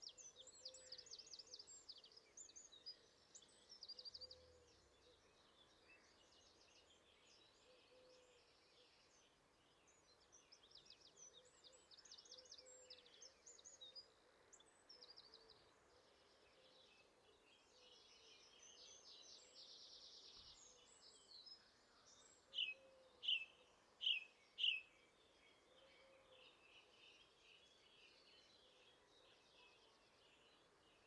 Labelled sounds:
Song Thrush (Turdus philomelos)